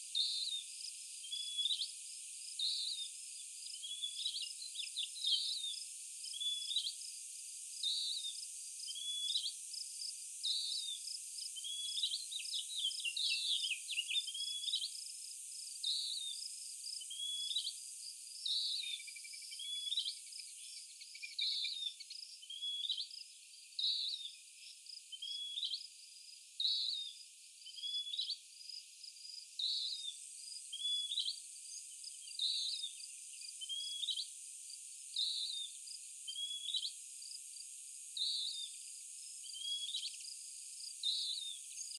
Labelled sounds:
Western Wood Pewee (Contopus sordidulus)
- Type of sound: song